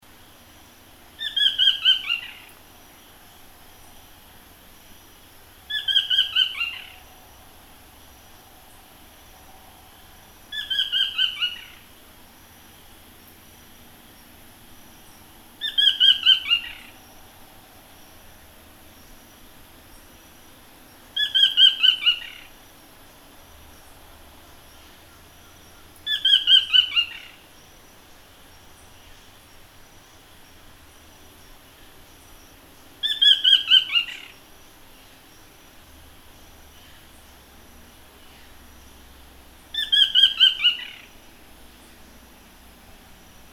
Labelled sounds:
Buff-throated Foliage-gleaner (Automolus ochrolaemus)
- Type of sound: song
- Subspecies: turdinus
- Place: Mirador de Lumbaqui, Sucumbios, Ecuador
- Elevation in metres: 850
- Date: 2011-07-26 07:45